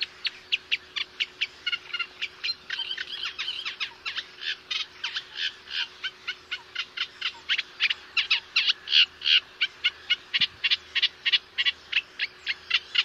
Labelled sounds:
African Reed Warbler (Acrocephalus baeticatus)
- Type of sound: song